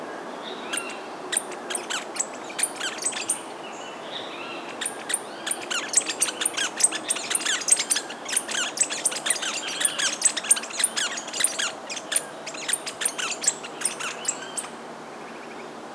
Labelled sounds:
Stripe-headed Sparrow (Peucaea ruficauda)
- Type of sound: song
- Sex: female, male
- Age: adult
- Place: Lagunillas, Garabito, Provincia de Puntarenas, Costa Rica
- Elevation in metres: 60
- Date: 2024-02-11 06:00